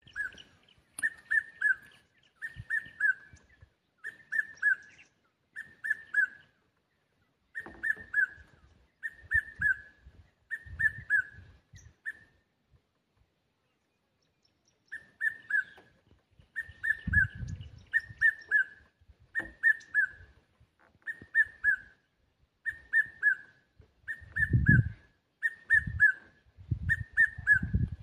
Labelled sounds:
Red-chested Cuckoo (Cuculus solitarius)
- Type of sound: song
- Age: adult
- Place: River circuit near Tarangire Safari lodge, Tanzania
- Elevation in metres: 1000
- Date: 2022-12-14 10:10